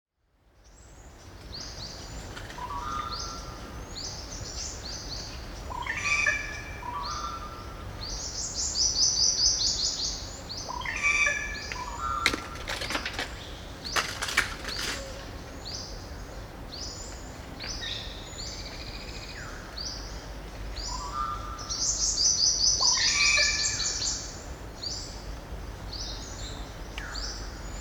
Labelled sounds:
Rufous Treepie (Dendrocitta vagabunda)
- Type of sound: song
- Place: Bardiya National Park, Bardiya, Lumbini Province, Nepal
- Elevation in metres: 170
- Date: 2023-02-27 09:00